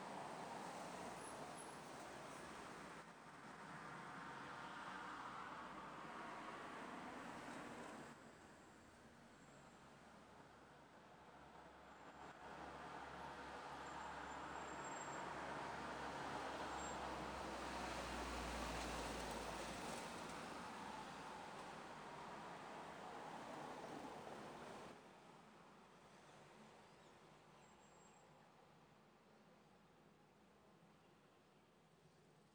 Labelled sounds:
Common Myna (Acridotheres tristis)
- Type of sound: song